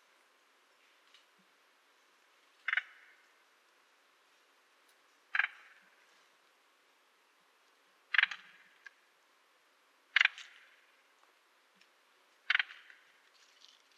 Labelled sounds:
Ruddy Foliage-gleaner (Clibanornis rubiginosus)